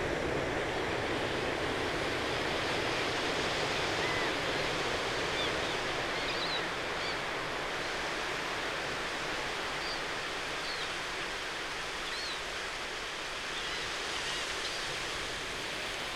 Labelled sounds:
Black-headed Gull (Chroicocephalus ridibundus)
- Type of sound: call